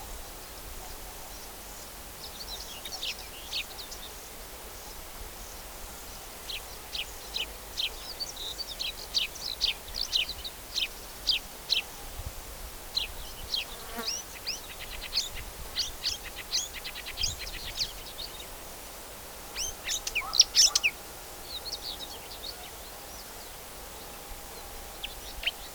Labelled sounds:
Marsh Warbler (Acrocephalus palustris)
- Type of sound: song